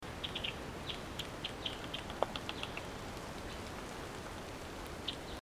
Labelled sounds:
Stierling's Woodpecker (Dendropicos stierlingi)
- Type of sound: Tapping
- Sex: male
- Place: Dzalanyama Forest Reserve, Lilongwe, Central Region, Malawi
- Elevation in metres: 1200
- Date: 2023-09-24
- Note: foraging